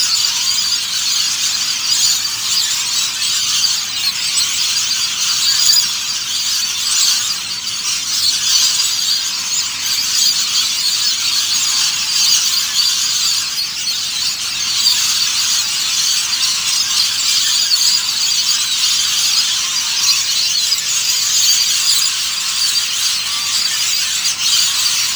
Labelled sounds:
Red-collared Lorikeet (Trichoglossus rubritorquis)
- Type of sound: call